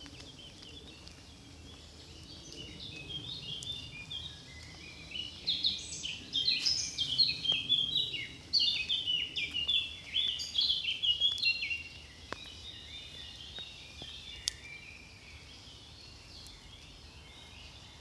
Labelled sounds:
Eurasian Blackcap (Sylvia atricapilla)